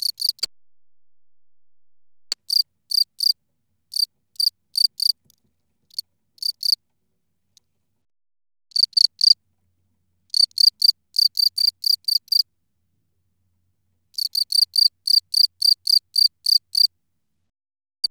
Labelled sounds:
Field Cricket (Gryllus campestris)
- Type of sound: courtship song